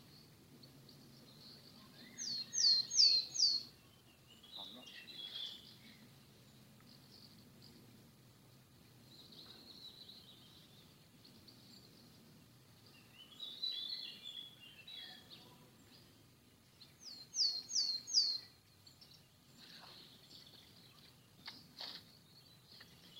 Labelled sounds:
Willow Tit (Poecile montanus)
- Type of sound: call